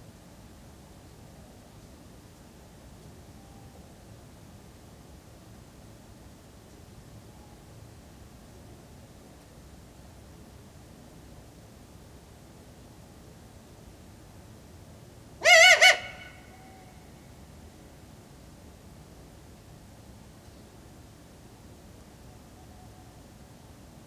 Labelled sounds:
Eurasian Eagle-Owl (Bubo bubo)